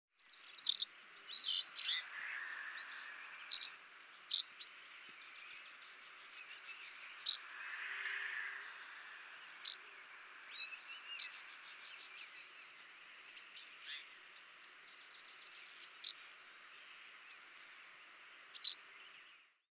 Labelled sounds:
Asian House Martin (Delichon dasypus)
- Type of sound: call
- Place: Monastery south of Lhasa, China
- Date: 2019-07-24 10:00